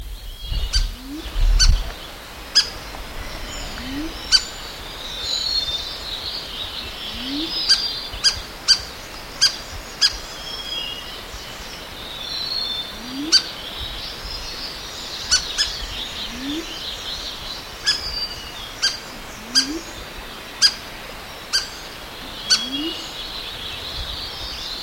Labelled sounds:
Red-eared Fruit Dove (Ptilinopus fischeri)
- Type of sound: song
- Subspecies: centralis
- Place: Sulawesi; Lore Lindu NP, above Anaso, Indonesia
- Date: 2000-04-05
- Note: Previously published on AVoCet as AV5553. Certainty: 100%. ID determined by: seen in the area but not seen calling [Ed.: virtually identical to XC 23107]. GPS: Xeno-canto